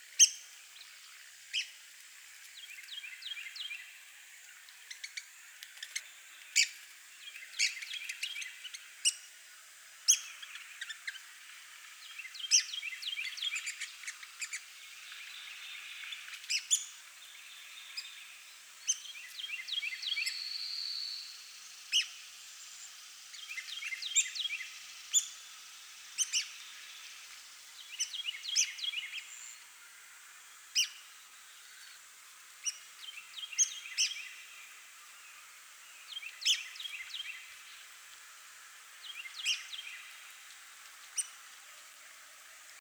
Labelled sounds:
Red-cockaded Woodpecker (Leuconotopicus borealis)